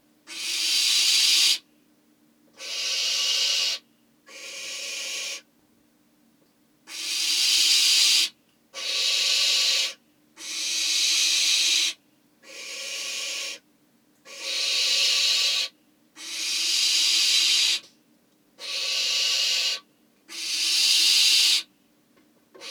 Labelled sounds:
Western Barn Owl (Tyto alba)
- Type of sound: begging call